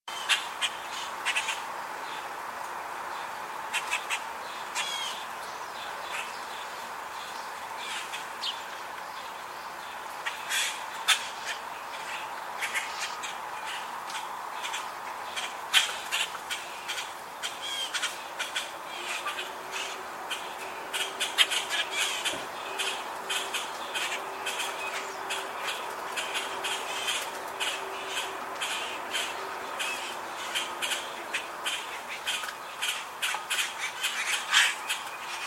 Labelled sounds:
Common Grackle (Quiscalus quiscula)
- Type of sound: flight call
- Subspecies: versicolor
- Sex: female, male
- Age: juvenile
- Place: Yard, Croton, New York, United States
- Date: 2013-07-05 07:30
- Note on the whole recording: Coming to feed on seeds in my window feeder